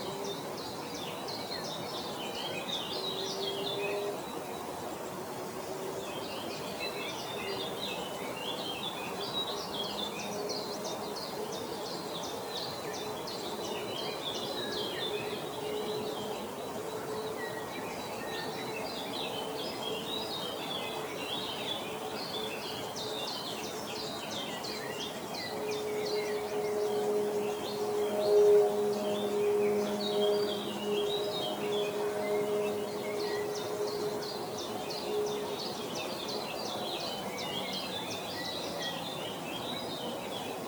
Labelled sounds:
Great Tit (Parus major)
- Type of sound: begging call